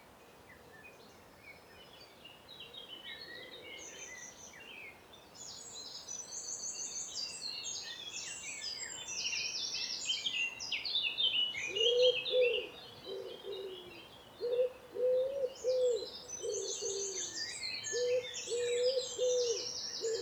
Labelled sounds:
Common Wood Pigeon (Columba palumbus)
- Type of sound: song